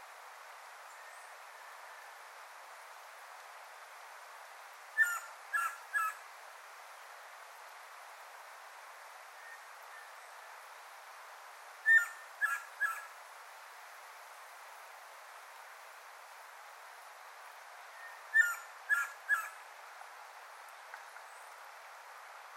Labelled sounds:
Red-and-white Antpitta (Grallaria erythroleuca)
- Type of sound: song